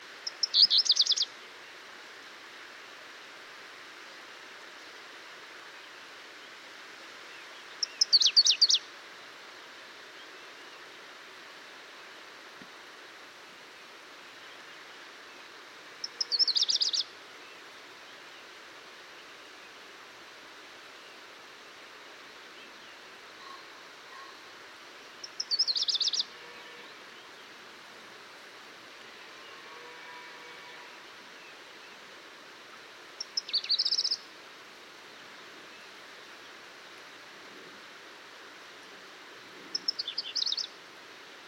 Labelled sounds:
Yellow-streaked Warbler (Phylloscopus armandii)
- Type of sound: song
- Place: Huzhu Mountains, Qinghai, China
- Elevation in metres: 2600
- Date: 2016-06-17 08:00